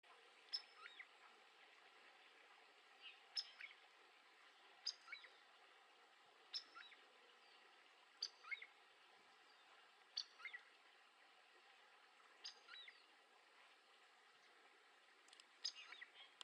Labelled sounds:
Groove-billed Ani (Crotophaga sulcirostris)
- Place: Paso de Ovejas, Paso de Ovejas, Veracruz, Mexico
- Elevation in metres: 70
- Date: 2020-12-09 12:30